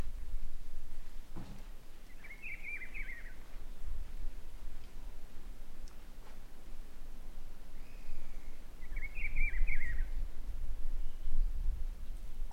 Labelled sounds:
Rufous-browed Peppershrike (Cyclarhis gujanensis)
- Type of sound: song
- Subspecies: gujanensis
- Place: 5km North of Ginep landing, Guyana
- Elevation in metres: 100
- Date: 2010-03-19 12:10